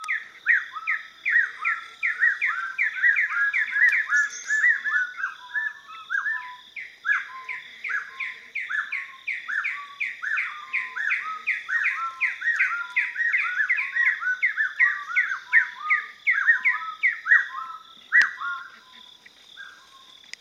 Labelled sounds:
White-cheeked Partridge (Arborophila atrogularis)
- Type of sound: song
- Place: Hazarikhil Wildlife Sanctuary, Chittagong District, Chittagong Division, Bangladesh
- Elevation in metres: 24
- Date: 2021-03-19 08:33